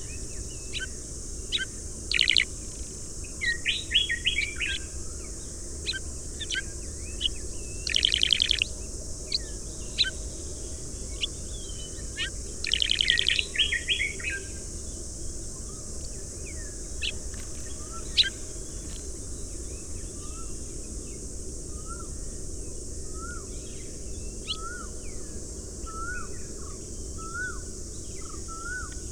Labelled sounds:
Red-rumped Swallow (Cecropis daurica)
- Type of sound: song